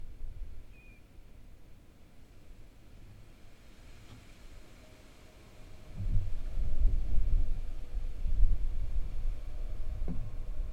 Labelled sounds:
European Golden Plover (Pluvialis apricaria)
- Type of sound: flight call
- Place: Wigrams Turn Marina, Warwickshire, England, United Kingdom
- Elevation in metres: 100
- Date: 2018-09-28 04:30
- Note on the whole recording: The recording has not been modified and is taken from my mooring location on the marina